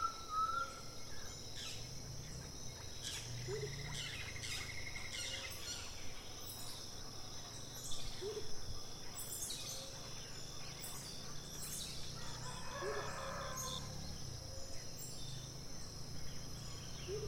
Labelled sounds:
Cinnamon-throated Woodcreeper (Dendrexetastes rufigula)
- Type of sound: song